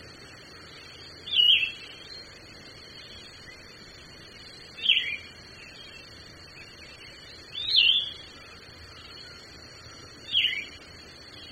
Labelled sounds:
Yellow-throated Vireo (Vireo flavifrons)
- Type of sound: song